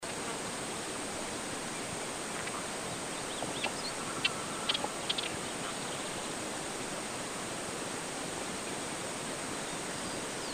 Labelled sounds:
Ticking Doradito (Pseudocolopteryx citreola)
- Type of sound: song
- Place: Estancia El Potrero, Gualegauychu, Entre Rios, Argentina